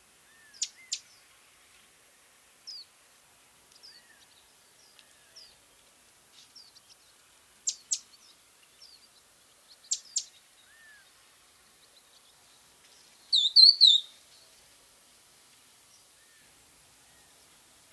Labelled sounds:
Verdin (Auriparus flaviceps)